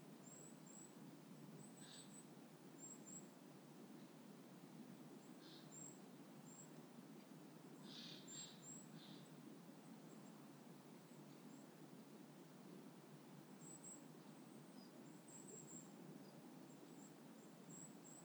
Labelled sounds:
Goldcrest (Regulus regulus)
- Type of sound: call